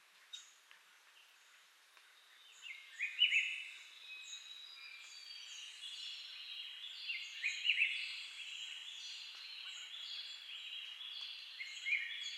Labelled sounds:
Yellow Grosbeak (Pheucticus chrysopeplus)
- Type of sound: song